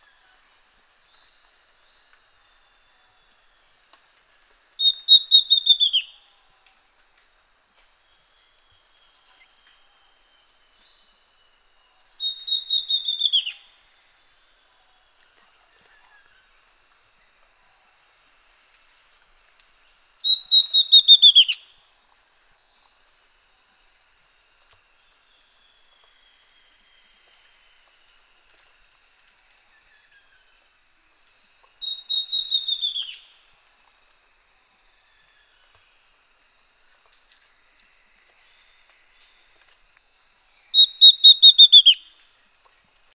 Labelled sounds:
Southern Chestnut-tailed Antbird (Sciaphylax hemimelaena)
- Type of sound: song